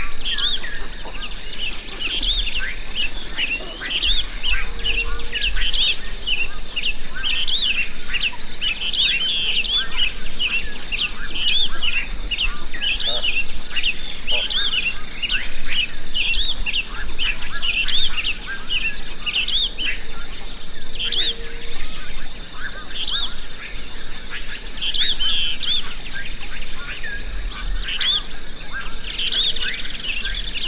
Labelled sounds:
Yellow-bellied Elaenia (Elaenia flavogaster)
- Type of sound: dawn song